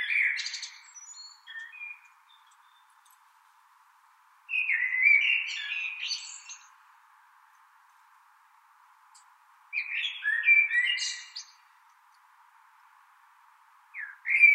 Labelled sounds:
Common Blackbird (Turdus merula)
- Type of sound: song